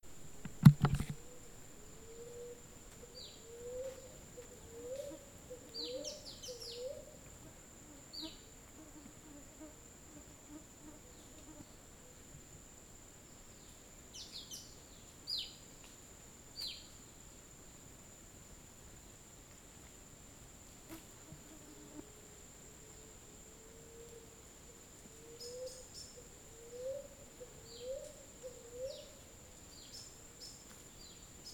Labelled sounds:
Pacific Emerald Dove (Chalcophaps longirostris)
- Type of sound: call
- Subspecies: sandwichensis
- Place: Ipota forest, Vanuatu
- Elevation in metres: 60
- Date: 2020-12-27 14:34